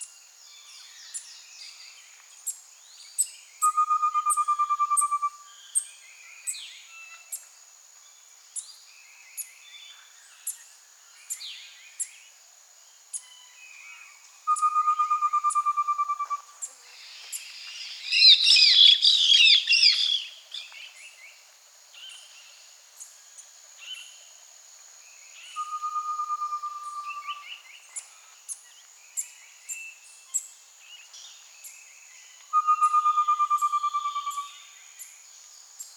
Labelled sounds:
Amazonian Pygmy Owl (Glaucidium hardyi)
- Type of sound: song